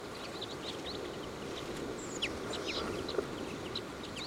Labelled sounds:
Red Crossbill (Loxia curvirostra)
- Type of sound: flight call
- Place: Carolles, Manche, Normandie, France
- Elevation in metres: 40
- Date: 2021-10-18 08:30